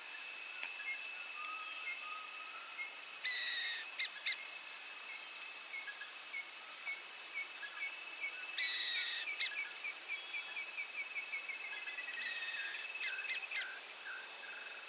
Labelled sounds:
Small-billed Tinamou (Crypturellus parvirostris)
- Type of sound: song